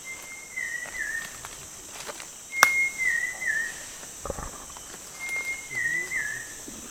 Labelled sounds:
Rufous-tailed Shama (Copsychus pyrropygus)
- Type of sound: song
- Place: Sabah; Danum Valley Conservation Area, Malaysia
- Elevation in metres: 550
- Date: 2018-02-24 11:00